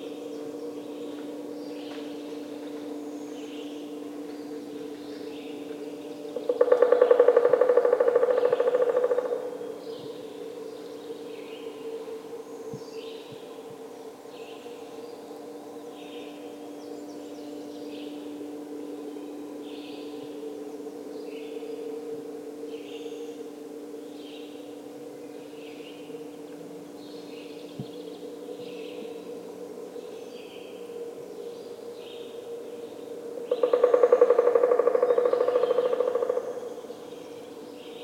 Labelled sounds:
Pileated Woodpecker (Dryocopus pileatus)
- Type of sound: drumming